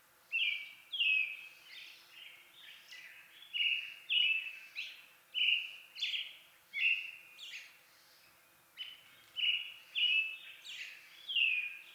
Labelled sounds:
American Robin (Turdus migratorius)